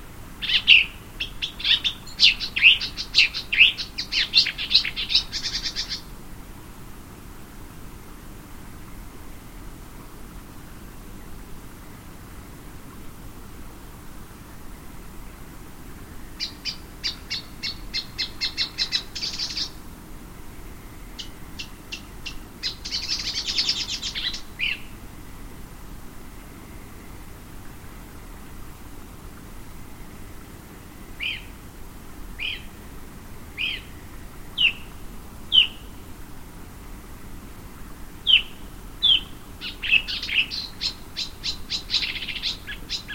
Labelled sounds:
Marsh Warbler (Acrocephalus palustris)
- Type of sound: song